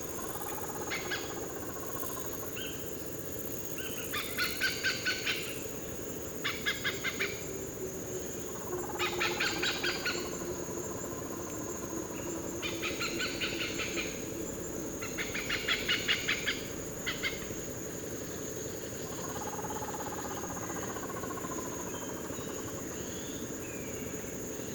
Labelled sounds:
Oriental Pied Hornbill (Anthracoceros albirostris)
- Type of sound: call